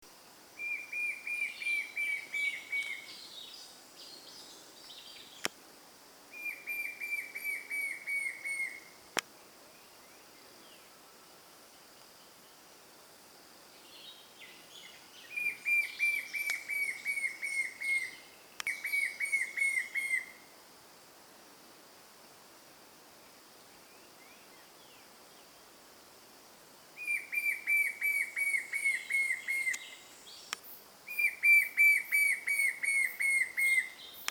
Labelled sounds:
White-shouldered Fire-eye (Pyriglena leucoptera)
- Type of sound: song
- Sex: male
- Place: Sericita, Minas Gerais, Brazil
- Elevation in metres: 700
- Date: 2013-12-01 14:30